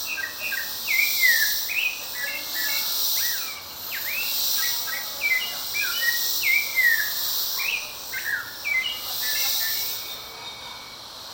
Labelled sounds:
Clay-colored Thrush (Turdus grayi)
- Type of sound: song